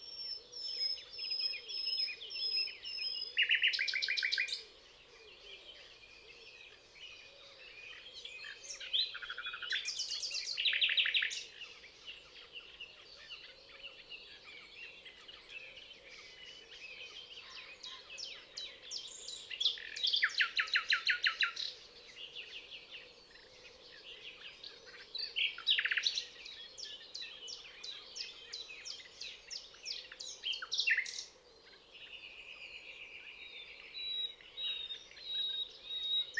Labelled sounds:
Common Nightingale (Luscinia megarhynchos)
- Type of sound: song